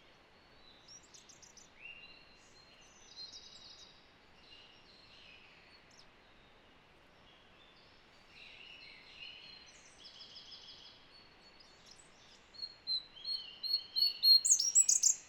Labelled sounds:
Indian Blue Robin (Larvivora brunnea)
- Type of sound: song